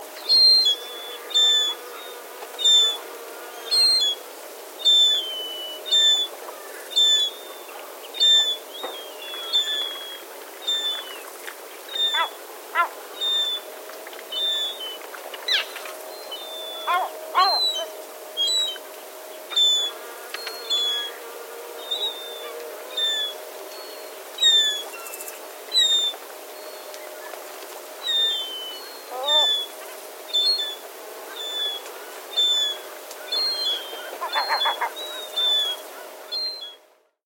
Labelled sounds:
Yellow-legged Gull (Larus michahellis)
- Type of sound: begging call
- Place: Chablais de Cudrefin, VD, Switzerland
- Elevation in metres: 420
- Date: 2017-07-06 10:00